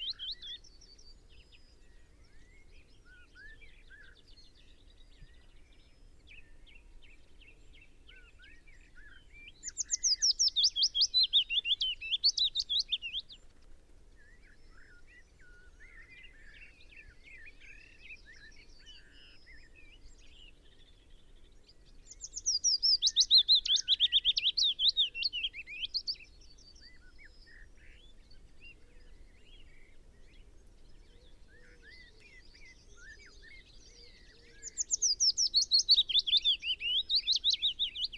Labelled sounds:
Willow Warbler (Phylloscopus trochilus)
- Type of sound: song